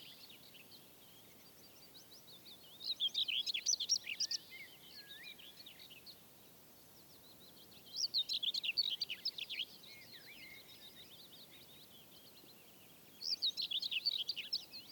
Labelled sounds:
Common Whitethroat (Curruca communis)
- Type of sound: song